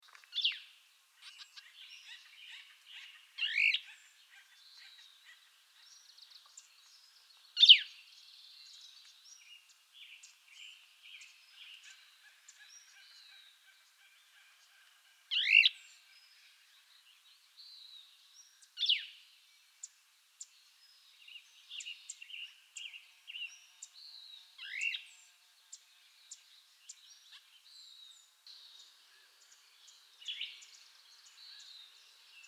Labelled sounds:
Plumbeous Vireo (Vireo plumbeus)
- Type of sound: song
- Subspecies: plumbeus
- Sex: male
- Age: adult
- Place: Pinery Canyon, Chiricahua Mountains, Cochise County, Arizona, United States
- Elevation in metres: 2100
- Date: 2022-06-08 06:00
- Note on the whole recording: a series of recordings of a vireo with some nice phrases, but only singing briefly; interval shortened at 0:28, 0:46; interval shortened at 1:52